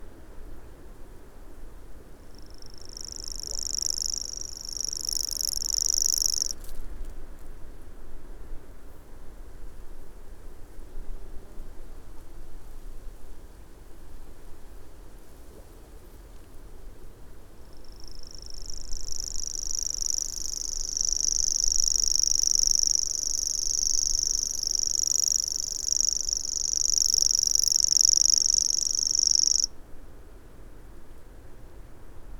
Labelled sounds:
Common Grasshopper Warbler (Locustella naevia)
- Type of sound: song
- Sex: male
- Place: Dervaig, Argyll and Bute, Scotland, United Kingdom
- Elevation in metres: 0
- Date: 2011-05-02 21:16